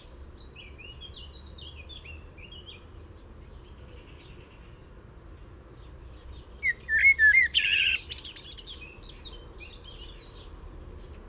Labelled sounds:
Common Blackbird (Turdus merula)
- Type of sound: song